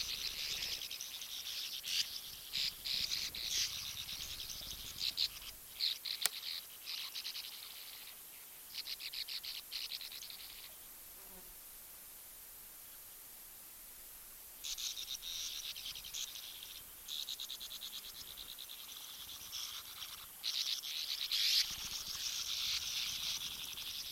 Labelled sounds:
Sand Martin (Riparia riparia)